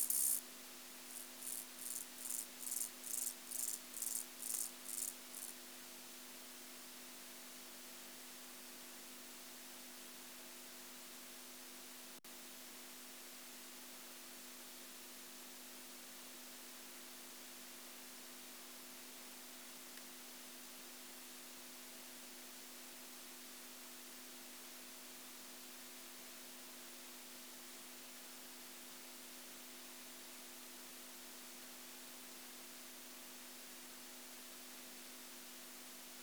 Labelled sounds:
Chorthippus mollis
- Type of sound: calling song